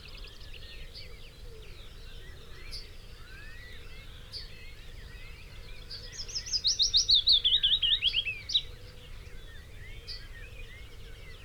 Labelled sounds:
Willow Warbler (Phylloscopus trochilus)
- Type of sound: song